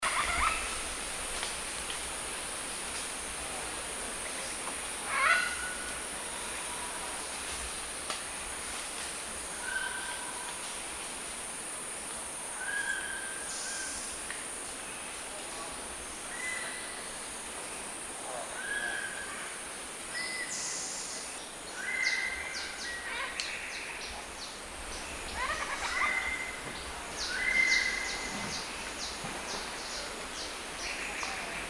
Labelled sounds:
Tickell's Brown Hornbill (Anorrhinus tickelli)
- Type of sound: call
- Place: Kaeng Krachan National Park, Ban Krang, KM 15-18, Phetchaburi, Thailand
- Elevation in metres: 350
- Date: 2012-01-25
- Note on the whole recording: several birds seen here